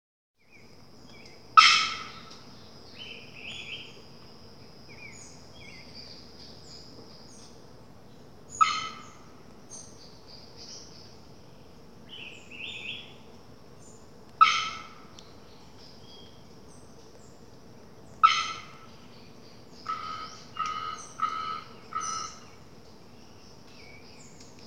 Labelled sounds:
Araripe Manakin (Antilophia bokermanni)
- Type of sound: song
- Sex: male
- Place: Oasis Araripe Natural Reserve, Crato, Ceará, Brazil
- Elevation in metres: 750
- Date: 2017-11-16 11:30
- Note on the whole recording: A gravação foi modificada com aumento de volume no programa Adobe Audition. Registrada em vegetação úmida, na copa das árvores, onde um cipó atraía outras espécies com frutos vermelhos do tamanho de ervilhas